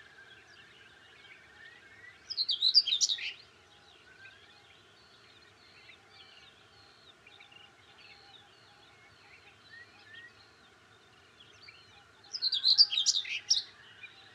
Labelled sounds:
Common Whitethroat (Curruca communis)
- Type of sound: song